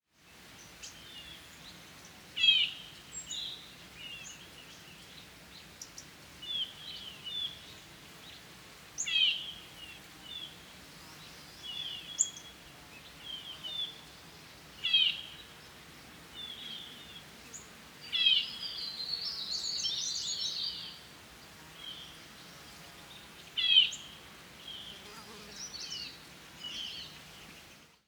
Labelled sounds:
Stripe-throated Yuhina (Yuhina gularis)
- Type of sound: call
- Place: near Mangengoth, Helambu region, Nepal
- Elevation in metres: 3300
- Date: 2012-03-23 09:30